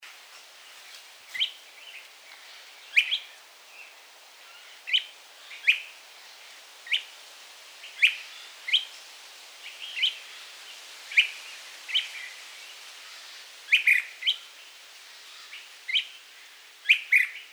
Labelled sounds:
Brown-crested Flycatcher (Myiarchus tyrannulus)
- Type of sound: call
- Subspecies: magister
- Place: Cave Creek Canyon, Main Fork, Chiricahua Mountains, Cochise County, Arizona, United States
- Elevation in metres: 1500
- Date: 2012-07-20 09:14
- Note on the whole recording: calls of family group with fledged young, 2nd cut of two